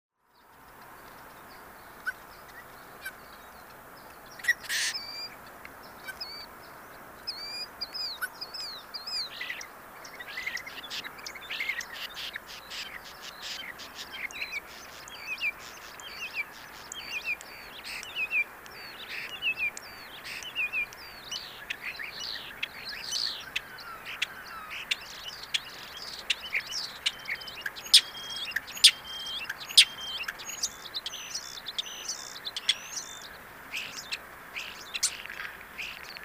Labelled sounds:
Common Starling (Sturnus vulgaris)
- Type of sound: song
- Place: Cattle Call Park, Brawley, Imperial County, California, United States
- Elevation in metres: -50
- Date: 2018-01-30 07:20
- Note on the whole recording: one perched on pole